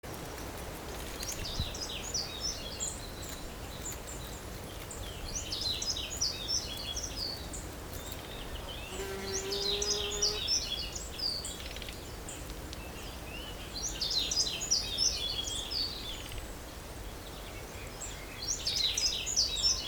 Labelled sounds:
Yellow-throated Bunting (Emberiza elegans)
- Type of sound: song
- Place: Khasanskiy rayon, Primorskiy kray, Russian Federation
- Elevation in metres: 130
- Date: 2016-05-18 10:00